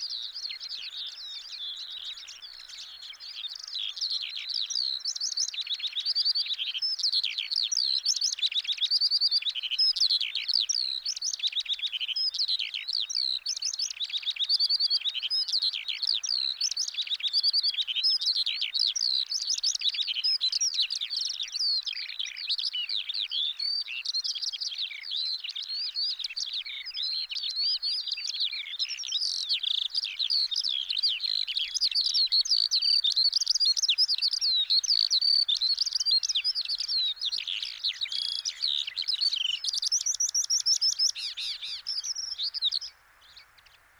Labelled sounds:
Eurasian Skylark (Alauda arvensis)
- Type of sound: song
- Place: St Davids, Pembrokeshire, Wales, United Kingdom
- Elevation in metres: 0
- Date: 2022-06-15 05:58